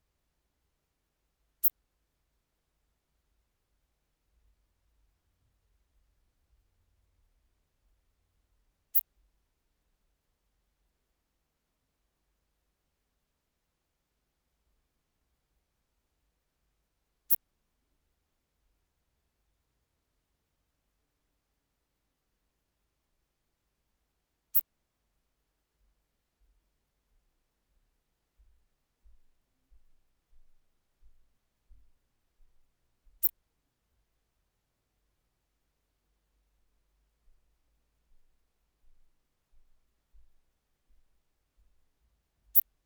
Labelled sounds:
Straight-keeled Saddle Bush-cricket (Steropleurus recticarinatus)
- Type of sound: calling song